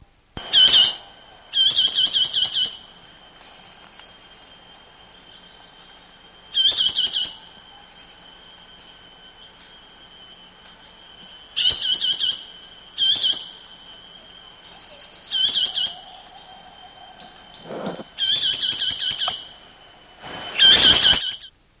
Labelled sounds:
Charlotte's Bulbul (Iole charlottae)
- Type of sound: song
- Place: Sabah; Danum Valley, Rhino Ridge, Malaysia
- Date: 1990-09-26